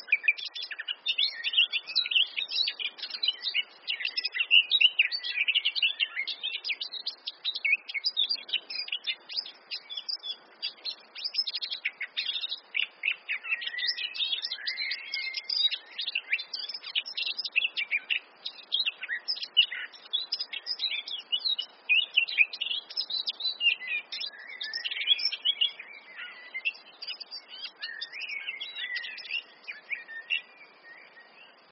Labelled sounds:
Eurasian Blackcap (Sylvia atricapilla)
- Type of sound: song